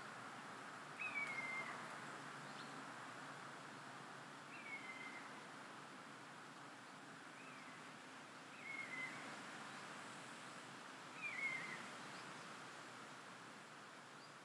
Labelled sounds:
Common Buzzard (Buteo buteo)
- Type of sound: flight call